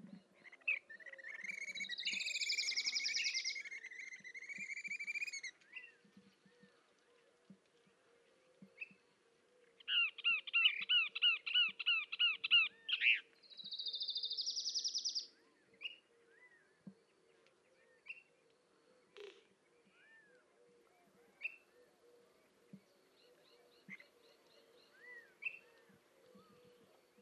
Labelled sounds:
Greater Roadrunner (Geococcyx californianus)
- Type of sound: bill rattle